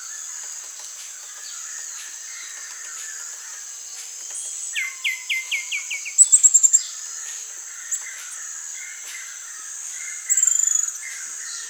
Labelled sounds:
Plain-breasted Piculet (Picumnus castelnau)